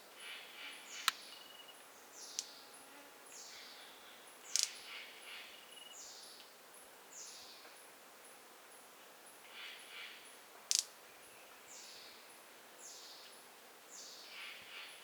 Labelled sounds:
Bronze-olive Pygmy Tyrant (Pseudotriccus pelzelni)